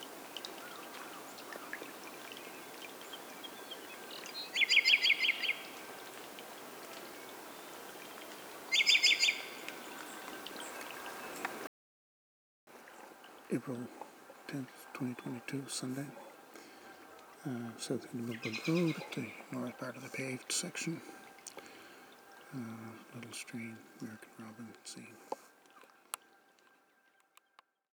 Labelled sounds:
American Robin (Turdus migratorius)
- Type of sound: song